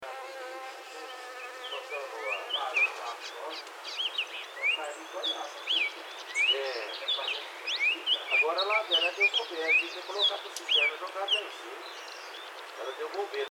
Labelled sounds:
Cinnamon Tanager (Schistochlamys ruficapillus)
- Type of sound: song
- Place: Serra da Canastra, Minas Gerais, Brazil
- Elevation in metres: 1500
- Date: 2015-12-20 08:00